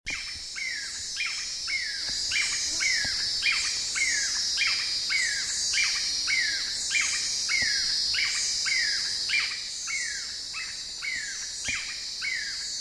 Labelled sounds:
White-fronted Nunbird (Monasa morphoeus)
- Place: PNN Chiribiquete, cunaré- Amú, Colombia
- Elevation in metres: 350
- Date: 2001-01-02